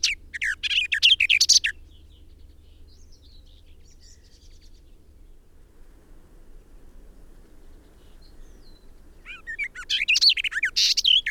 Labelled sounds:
Garden Warbler (Sylvia borin)
- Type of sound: song